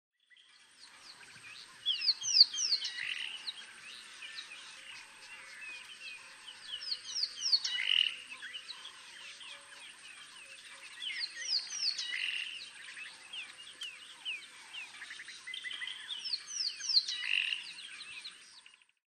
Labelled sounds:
Rattling Cisticola (Cisticola chiniana)
- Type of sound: song
- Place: Punda Maria area, Kruger National Park, Limpopo, South Africa
- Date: 2013-02-06 16:00